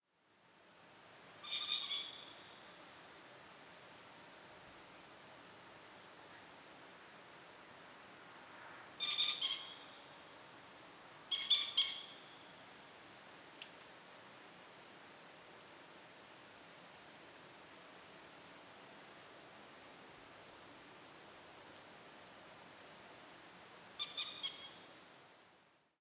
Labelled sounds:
Common Moorhen (Gallinula chloropus)
- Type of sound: flight call, nocturnal flight call
- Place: Tarnos, Landes, Nouvelle-Aquitaine, France
- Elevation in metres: 40
- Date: 2019-02-07 02:30